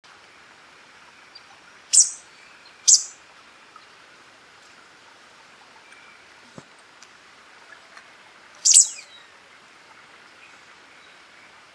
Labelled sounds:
Squamate Antbird (Myrmoderus squamosus)
- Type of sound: song
- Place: Florianópolis, Pousada sitio dos tucanos, Santa Catarina, Brazil
- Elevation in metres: 20
- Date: 2018-04-12 7:10